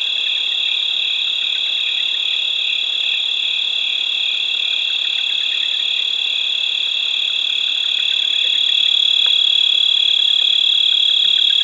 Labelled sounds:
Buff-collared Nightjar (Antrostomus ridgwayi)
- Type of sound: song